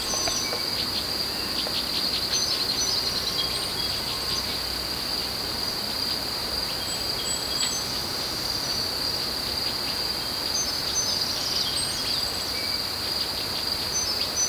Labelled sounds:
Northern Rough-winged Swallow (Stelgidopteryx serripennis)
- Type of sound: song
- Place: Hawk Rise Sanctuary (near Linden), Union County, New Jersey, United States
- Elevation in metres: 0
- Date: 2020-06-16 07:30